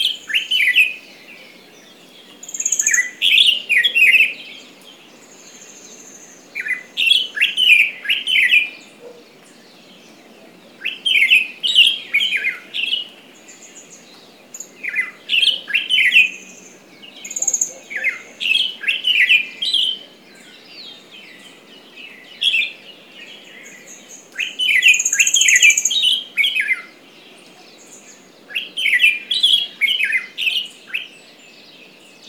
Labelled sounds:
Red-whiskered Bulbul (Pycnonotus jocosus)
- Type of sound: song